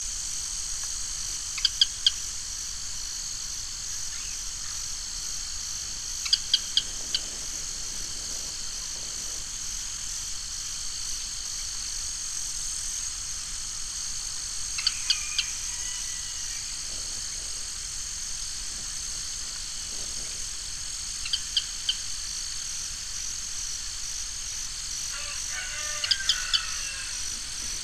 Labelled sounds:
Blackish Rail (Pardirallus nigricans)